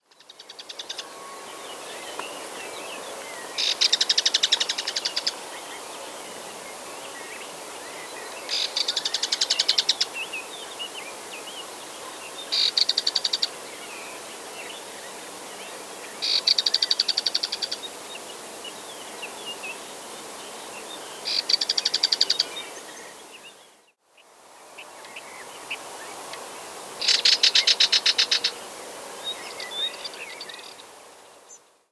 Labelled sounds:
Sardinian Warbler (Curruca melanocephala)
- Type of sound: call
- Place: Sant'Ambrogio di Valpolicella, Verona, Veneto, Italy
- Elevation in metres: 150
- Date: 2011-05-29 07:00